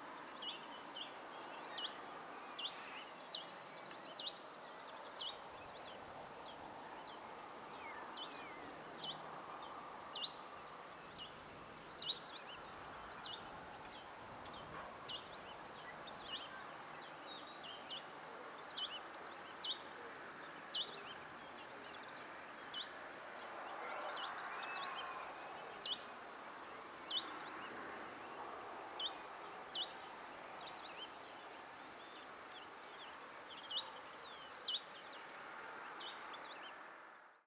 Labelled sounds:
Common Chiffchaff (Phylloscopus collybita)
- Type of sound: sweeo call